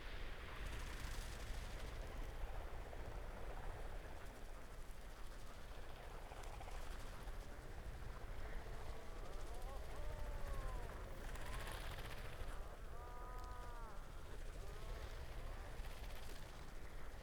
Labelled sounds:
Atlantic Puffin (Fratercula arctica)